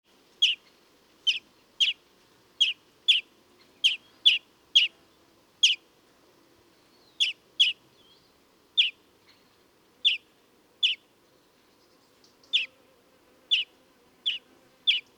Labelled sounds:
European Greenfinch (Chloris chloris)
- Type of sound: begging call
- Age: juvenile
- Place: Källedalen, Fröstorp, Tibro, Västergötland, Sweden
- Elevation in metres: 140
- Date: 2014-09-01 17:32